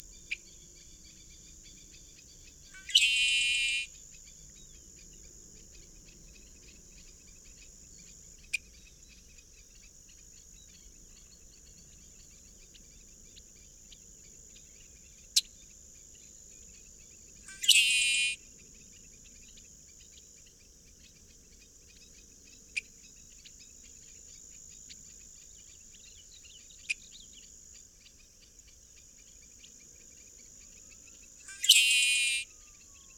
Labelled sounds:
Red-winged Blackbird (Agelaius phoeniceus)
- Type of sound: call, song
- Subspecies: gubernator
- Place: Nabor Carillo, Estado de México, Mexico
- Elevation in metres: 2200
- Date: 2018-07-27 09:00